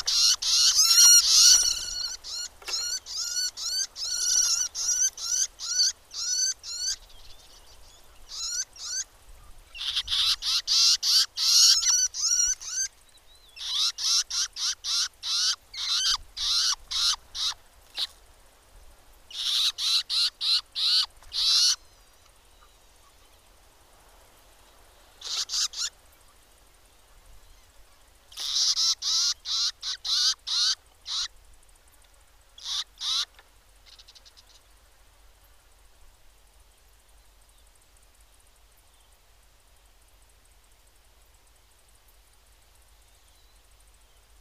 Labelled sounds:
Woodchat Shrike (Lanius senator)
- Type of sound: begging call